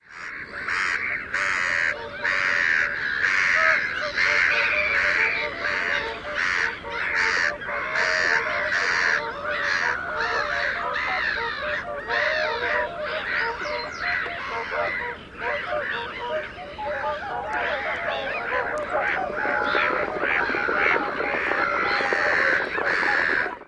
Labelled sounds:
Black-headed Gull (Chroicocephalus ridibundus)
- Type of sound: call
- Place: Lapinjärvi, Laukaa, Central Finland, Finland
- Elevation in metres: 90
- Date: 2007-04-17 07:00